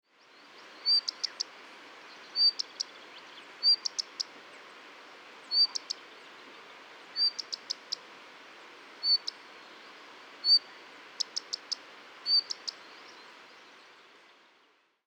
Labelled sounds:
Common Redstart (Phoenicurus phoenicurus)
- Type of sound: alarm call
- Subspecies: samamisicus
- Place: Roodbarak, Iran
- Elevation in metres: 1400
- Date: 2017-04-15 14:30